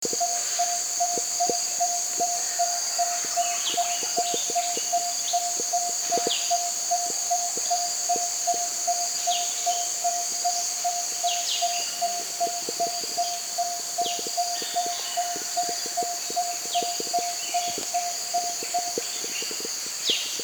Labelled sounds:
Coppersmith Barbet (Psilopogon haemacephalus)
- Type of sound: song
- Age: adult
- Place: Falam (near Rihkhawdar), Falam, Chin State, Myanmar
- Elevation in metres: 1000
- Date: 2018-01-25 07:30